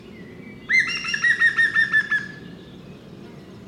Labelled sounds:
European Green Woodpecker (Picus viridis)
- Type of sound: call
- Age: adult
- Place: Himberg (near Neuhof), Bruck an der Leitha, Niederösterreich, Austria
- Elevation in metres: 180
- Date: 2022-05-14 15:00